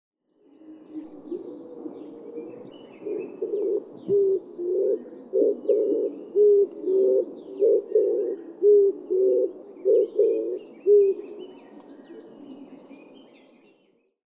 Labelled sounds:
Oriental Turtle Dove (Streptopelia orientalis)
- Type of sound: song
- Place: Shilong - Cherrapunjee rd, Meghalaya, India
- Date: 2018-03-28 06:30